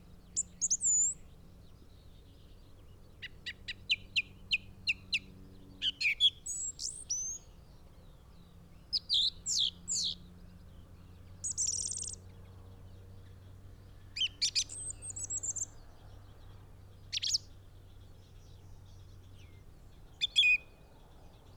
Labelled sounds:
Song Thrush (Turdus philomelos)
- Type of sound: song